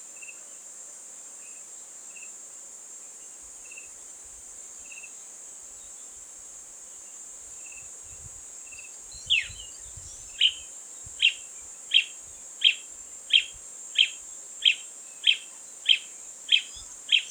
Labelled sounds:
Lesser Honeyguide (Indicator minor)
- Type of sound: call